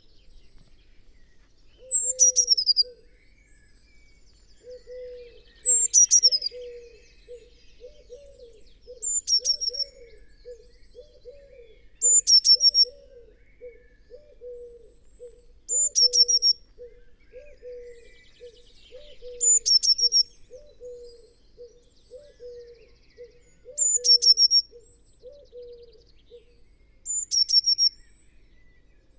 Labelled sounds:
Eurasian Blue Tit (Cyanistes caeruleus)